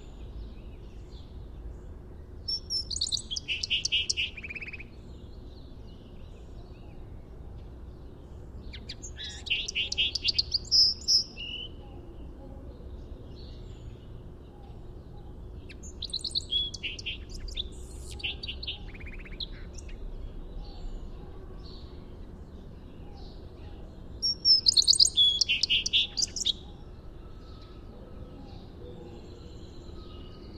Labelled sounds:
Song Sparrow (Melospiza melodia)
- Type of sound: song